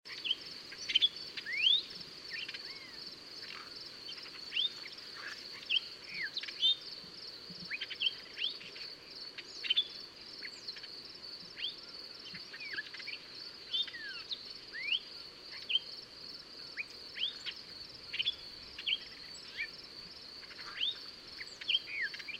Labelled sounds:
Hooded Oriole (Icterus cucullatus)
- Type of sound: dawn song
- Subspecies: nelsoni
- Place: Portal, Arizona, United States
- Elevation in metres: 1400
- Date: 2014-07-19 04:43
- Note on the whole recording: No 1 is adult male and primary bird, but No 2, more distant, often only 3 trees away, moving around more, was also recorded when No 1 wasn't active; No 1 1/2 to 2/3 height in cypress and sycamore, moving around with more audible wingbeat flight than No 2; No 2 probably an adult male based on the fact that there are two adult males around here; audible wingbeats e.g., about 3:52 and 4:52 and 6:00, 6:12, 7:37, 8:30, 9:03; No 2 clearly audibly in background around 4:20 (and before and after, but this as a nice time of hearing both); much vocal appropriation, e.g., Brown-crested Flycatcher, Summer Tanager; divided recording, this the 1st part